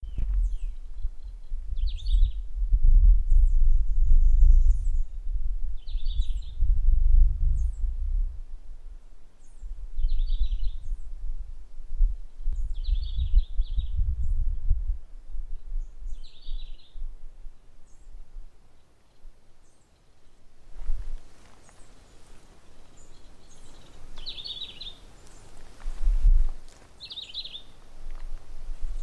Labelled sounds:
Rufous-naped Greenlet (Pachysylvia semibrunnea)
- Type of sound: aberrant, song
- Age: adult
- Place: Apía, Risaralda, Colombia
- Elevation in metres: 1700
- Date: 2020-05-09 14:00